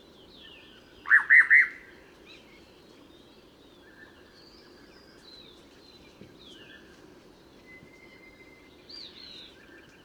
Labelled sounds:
Taiwan Scimitar Babbler (Pomatorhinus musicus)
- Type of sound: song